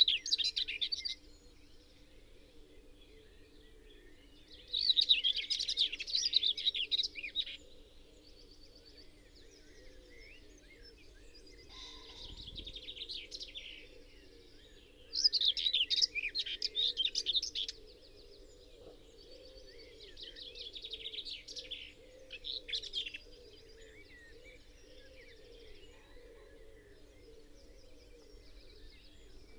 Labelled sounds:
Common Whitethroat (Curruca communis)